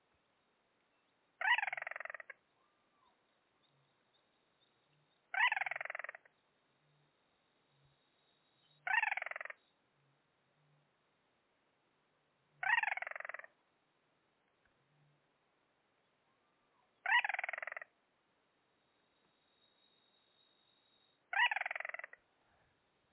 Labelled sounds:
Little Crake (Zapornia parva)
- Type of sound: song
- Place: Świdwie Nature Reserve, Powiat policki, Województwo zachodniopomorskie, Poland
- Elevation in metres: 10
- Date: 2021-04-28 21:00